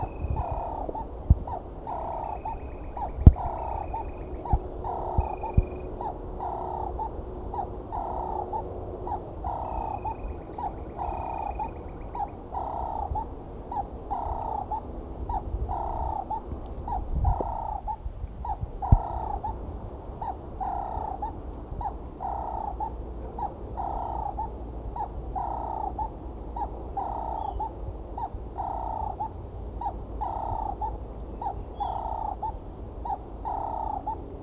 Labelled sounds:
Ring-necked Dove (Streptopelia capicola)
- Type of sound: call
- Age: adult
- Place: Seven Dams Conservancy, Bloemfontein, Free State, South Africa
- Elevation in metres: 1400
- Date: 2023-07-16 08:00